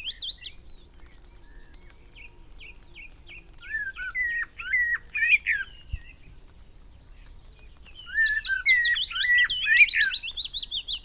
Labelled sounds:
Common Blackbird (Turdus merula)
- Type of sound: song